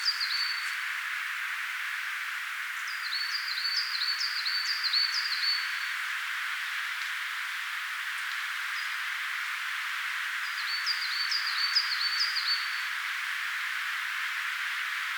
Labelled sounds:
Coal Tit (Periparus ater)
- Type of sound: song
- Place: Baikal Ringing Station, Tankhoy, Irkutsk, Russian Federation
- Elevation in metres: 440
- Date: 2018-05-21 10:39